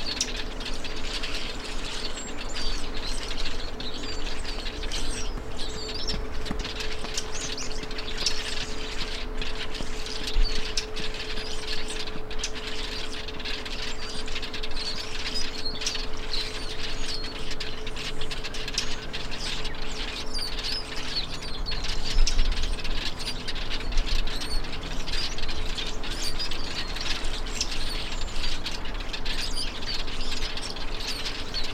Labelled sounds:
Brewer's Blackbird (Euphagus cyanocephalus)
- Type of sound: call